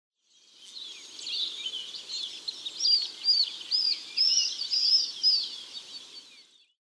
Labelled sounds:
African Black Swift (Apus barbatus)
- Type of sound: call
- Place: Kirstenbosch Botanical Garden, Cape Town, Western Cape, South Africa
- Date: 2017-10-02 09:00